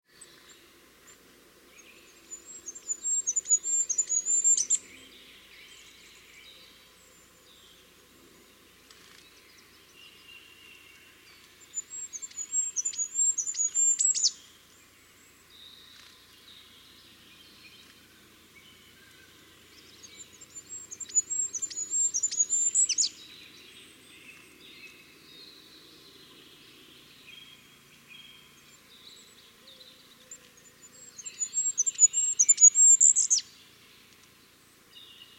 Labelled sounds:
Goldcrest (Regulus regulus)
- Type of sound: song
- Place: Fröstorp, Tibro, Västergötland, Sweden
- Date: 2009-05-18